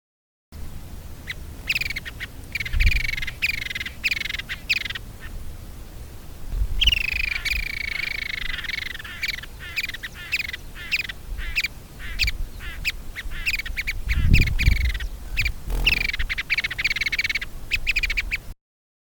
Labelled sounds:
Sharp-tailed Grass Tyrant (Culicivora caudacuta)
- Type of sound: alarm call
- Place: Pousada Cainã - São Luiz do Purunã - Paraná, Brazil
- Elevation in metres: 1200
- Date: 2009-08-15 09:00